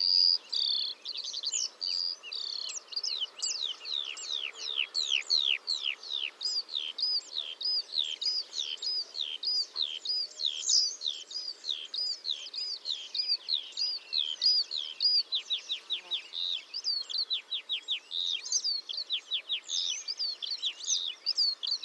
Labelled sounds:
Eurasian Skylark (Alauda arvensis)
- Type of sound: song